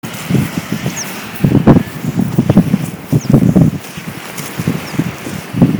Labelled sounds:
Western Yellow Wagtail (Motacilla flava)
- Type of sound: flight call
- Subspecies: flava
- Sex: male
- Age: adult
- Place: Skaw on Unst, United Kingdom
- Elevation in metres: 40
- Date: 2021-04-18 10:30